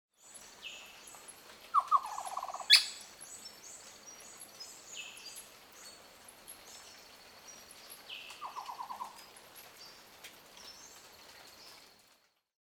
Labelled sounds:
Sooty Shrikethrush (Colluricincla tenebrosa)
- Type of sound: song?
- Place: Mananda ridge, upper Hegigio R basin, Hela Prov, Papua New Guinea
- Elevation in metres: 1800
- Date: 2014-05-01 09:50
- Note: Two present, one seen